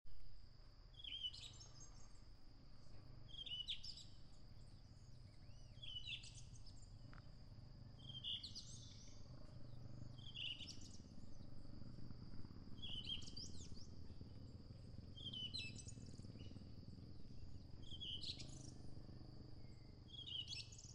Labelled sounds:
Glossy-black Thrush (Turdus serranus)
- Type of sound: song
- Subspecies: serranus
- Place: Sacramento, on road La Paz - Coroico (La Paz), Bolivia
- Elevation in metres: 2200
- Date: 2016-09-16 15:30